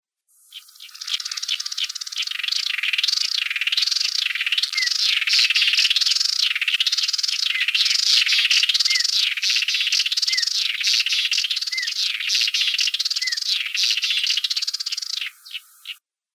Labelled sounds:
Apolinar's Wren (Cistothorus apolinari)
- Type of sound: duet, song
- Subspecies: apolinari
- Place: Humedal de La Conejera (Bogota), Cundinamarca, Colombia
- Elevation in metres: 2600
- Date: 2000-11-03
- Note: Troglodytes aedon alarm call at the end